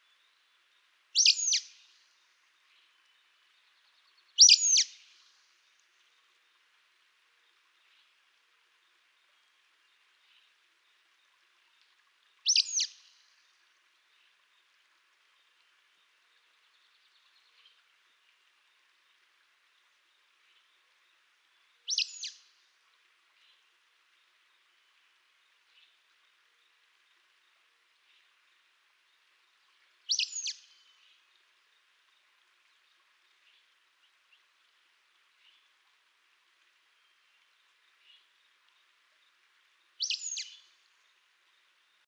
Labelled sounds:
Sulphur-bellied Flycatcher (Myiodynastes luteiventris)